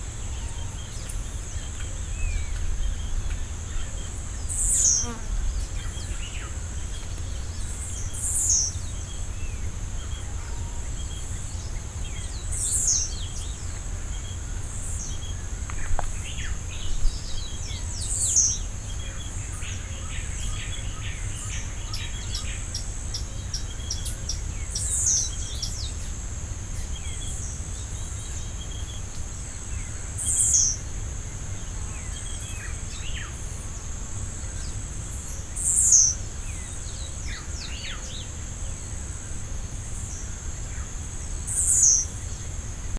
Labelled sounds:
Blue-black Grassquit (Volatinia jacarina)
- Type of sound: song